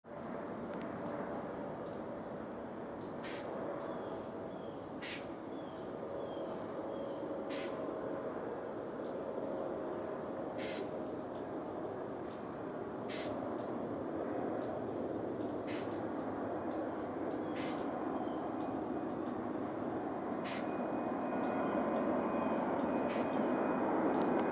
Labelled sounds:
Northern Cardinal (Cardinalis cardinalis)
- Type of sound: call
- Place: Coppell, Dallas County, Texas, United States
- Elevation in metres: 160
- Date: 2015-10-27 07:30
- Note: • foreground has a bird calling constantly -- perhaps a Northern Cardinal • background has some other sounds -- brown thrasher, yes there is some airplane noise too)